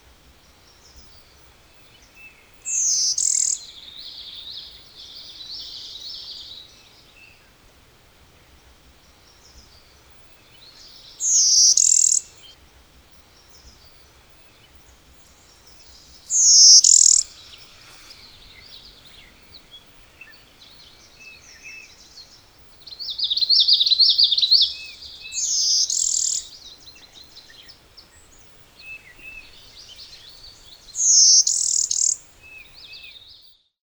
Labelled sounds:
Blue-winged Warbler (Vermivora cyanoptera)
- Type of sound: song